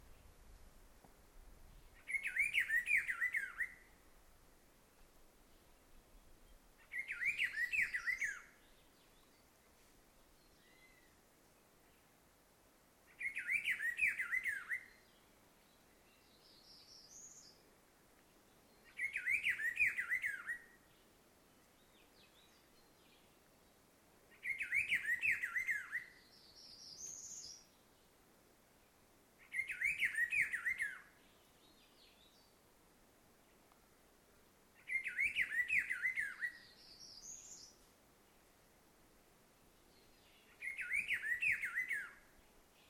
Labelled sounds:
Rufous-browed Peppershrike (Cyclarhis gujanensis)
- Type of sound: song
- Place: Alta Cima, El Cielo, Tamaulipas, Mexico
- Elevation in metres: 1165
- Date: 2010-05-02 10:21
- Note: changed song in response to playback of it's own song (XC58057)